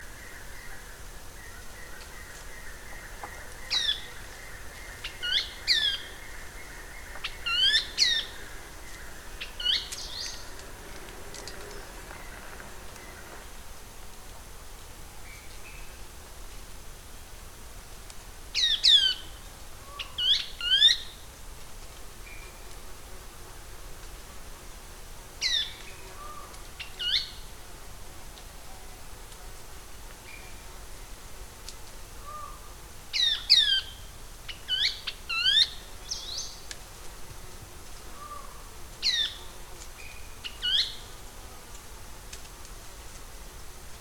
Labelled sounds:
White-lored Spinetail (Synallaxis albilora)
- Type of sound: song
- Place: Transpantaneira, Mato Grosso, Brazil
- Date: 2005-07-28 11:00
- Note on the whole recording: ID certainty 100%. (Archiv. tape 376 side B track 32 seq. C)